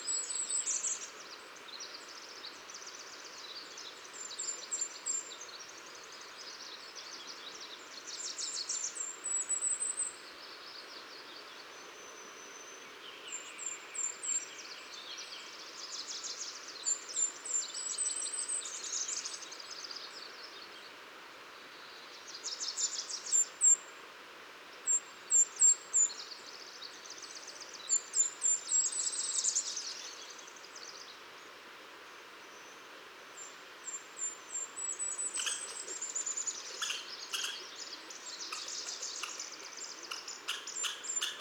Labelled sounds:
Golden-crowned Kinglet (Regulus satrapa)
- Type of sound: song
- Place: John Prince Research Forest, Canada
- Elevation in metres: 750
- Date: 2022-05-13 06:30